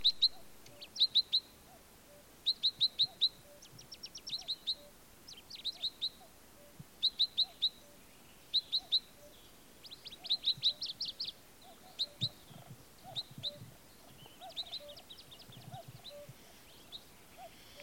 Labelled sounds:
Long-tailed Rosefinch (Carpodacus sibiricus)
- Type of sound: call
- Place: Umnudelger, Khentii, Mongolia
- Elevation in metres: 1300
- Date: 2016-06-07 07:00